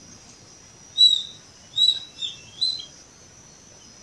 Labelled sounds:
Southern Antpipit (Corythopis delalandi)
- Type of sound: song
- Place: RPPN Cafundó, Cachoeiro de Itapemirim, Espírito Santo, Brazil
- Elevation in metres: 90
- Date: 2018-02-12 07:00